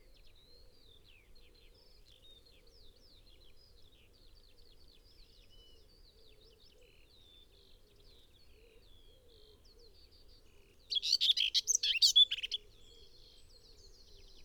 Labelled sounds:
Common Whitethroat (Curruca communis)
- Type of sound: song